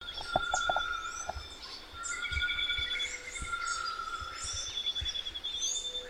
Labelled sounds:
Great Tinamou (Tinamus major)
- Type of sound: song
- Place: Caracaraí, Roraima, Brazil
- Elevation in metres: 100
- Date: 2016-01-22 09:00